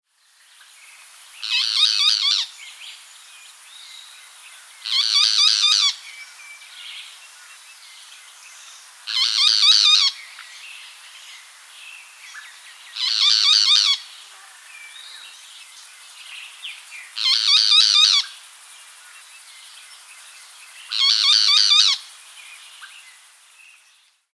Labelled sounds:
Boat-billed Flycatcher (Megarynchus pitangua)
- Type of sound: song
- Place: Arroyo Grande-Urugua-i, Misiones, Argentina
- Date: 1989-12-12